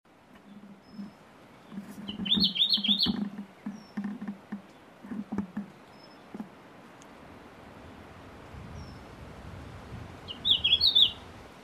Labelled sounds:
Bianchi's Warbler (Phylloscopus valentini)
- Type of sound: song
- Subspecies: latouchei
- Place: Mao'er Shan NR, Guilin Shi, Guangxi Zhuangzuzizhiqu, China
- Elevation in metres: 2000
- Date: 2015-06-07 17:00